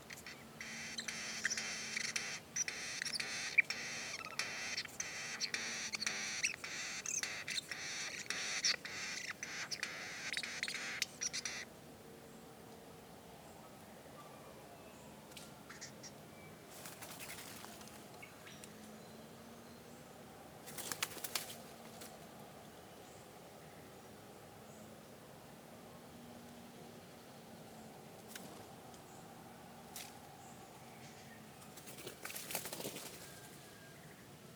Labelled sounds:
Regent Bowerbird (Sericulus chrysocephalus)